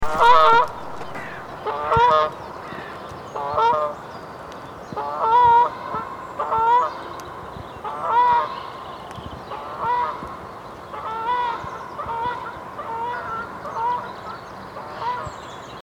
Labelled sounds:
Canada Goose (Branta canadensis)
- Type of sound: flight call
- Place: Dwingelderveld, Drenthe, Netherlands
- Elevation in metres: 5
- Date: 2009-04-03